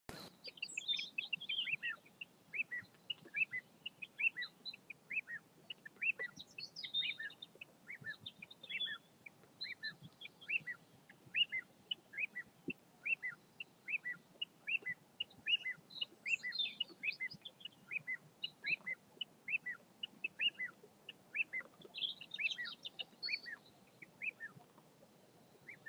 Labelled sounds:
Little Ringed Plover (Charadrius dubius)
- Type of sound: call
- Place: Oder-Spree (near Spreenhagen), Brandenburg, Germany
- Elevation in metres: 40
- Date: 2016-04-24 07:05